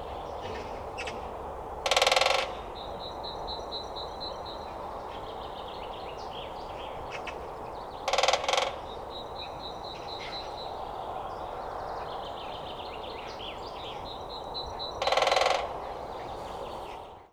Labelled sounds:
Great Spotted Woodpecker (Dendrocopos major)
- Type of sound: drumming